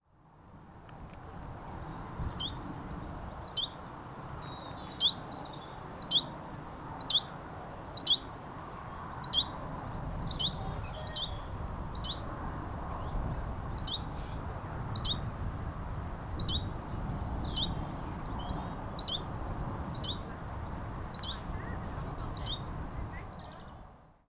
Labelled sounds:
Common Chiffchaff (Phylloscopus collybita)
- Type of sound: call, sweeoo call
- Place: Grüntensee, Schwaben, Bayern, Germany
- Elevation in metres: 900
- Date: 2017-04-23 12:08
- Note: Sweeoo call. Common Chiffchaff (Phylloscopus collybita) sweeoo calls 2017